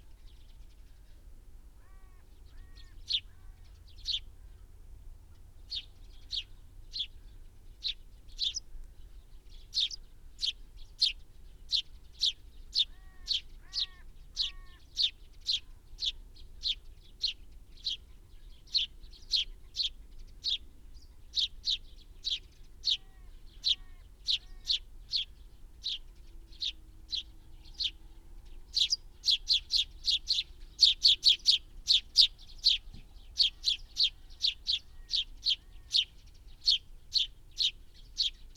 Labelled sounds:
Eurasian Tree Sparrow (Passer montanus)